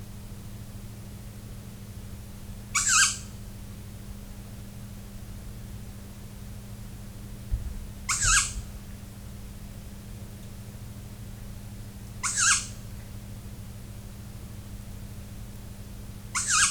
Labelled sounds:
Tawny Owl (Strix aluco)
- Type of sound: begging call